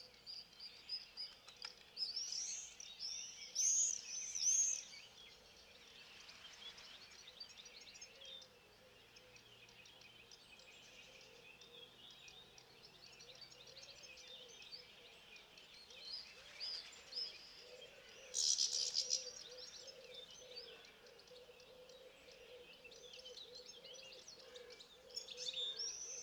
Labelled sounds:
Common Swift (Apus apus)
- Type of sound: flight call